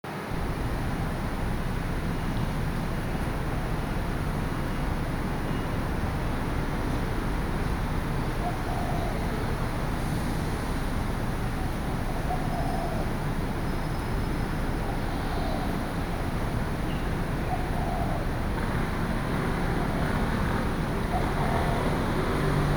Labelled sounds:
Spotted Dove (Spilopelia chinensis)
- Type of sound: song
- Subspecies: chinensis
- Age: adult
- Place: Anxiang Park, Taipei City, Taiwan
- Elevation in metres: 10
- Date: 2020-10-03 17:25